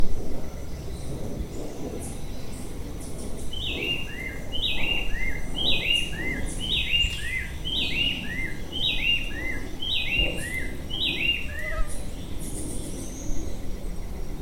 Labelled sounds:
White-breasted Wood Wren (Henicorhina leucosticta)
- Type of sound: song
- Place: Guaduas, Guaduas, Cundinamarca, Colombia
- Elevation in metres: 1000
- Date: 2017-04-09 06:00